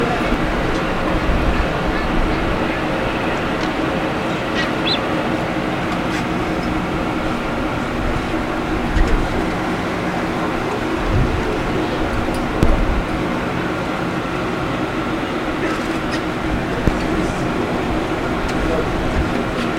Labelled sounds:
Ascension Frigatebird (Fregata aquila)
- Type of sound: call
- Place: Ascension, United Kingdom
- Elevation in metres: 0
- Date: 2016-04-22 08:00